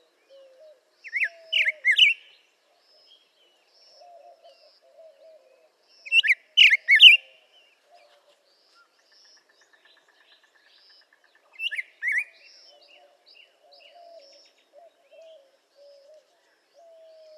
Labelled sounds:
Yellow Grosbeak (Pheucticus chrysopeplus)
- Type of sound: song